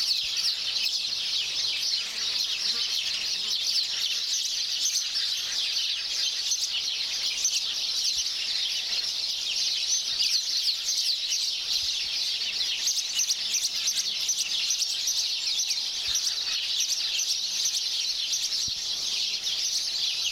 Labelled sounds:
Spanish Sparrow (Passer hispaniolensis)